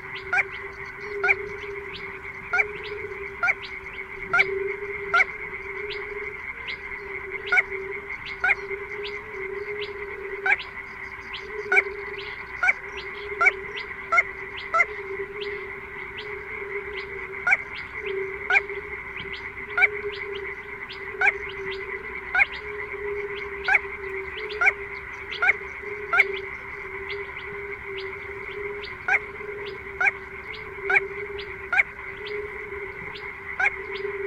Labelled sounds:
Little Crake (Zapornia parva)
- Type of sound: call